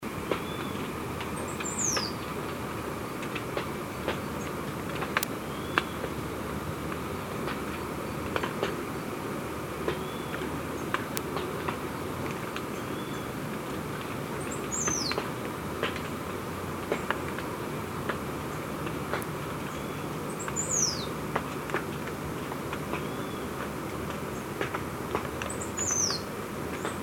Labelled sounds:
Yellow-throated Tanager (Iridosornis analis)
- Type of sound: song
- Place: Zamora-Chinchipe: Chinapinza at 1700 m, Ecuador
- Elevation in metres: 1700
- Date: 1990-09-20